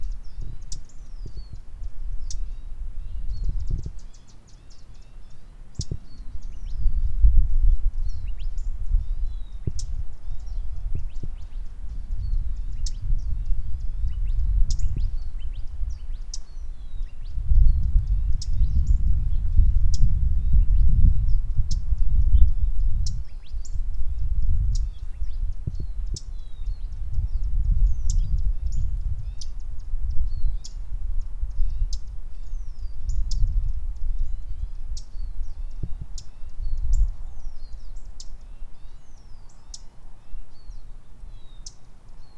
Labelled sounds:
MacGillivray's Warbler (Geothlypis tolmiei)
- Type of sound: call
- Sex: male
- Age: adult
- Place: Finisterra Estates, Pima County, Arizona, United States
- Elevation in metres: 900
- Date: 2022-09-05 07:30
- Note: Trimmed and normalized. Calling from palo verde / mesquite thicket while foraging. Gender determined by head color